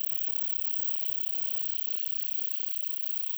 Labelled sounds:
Carpetan Steppe Bush-cricket (Montana carpetana)
- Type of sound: calling song
- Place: (Extremadura - Caceres); Minas de Miraflores, 2016-06-29 loc 2, Spain
- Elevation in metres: 420
- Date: 2016-07-01 00:33